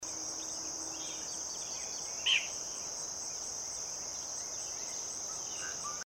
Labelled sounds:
Least Bittern (Ixobrychus exilis)
- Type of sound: flight call
- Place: Whitemarsh Township (near Fort Washington), Montgomery County, Pennsylvania, United States
- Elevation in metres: 100
- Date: 2019-07-31 06:52
- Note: call from cattails, similar to the nocturnal flight call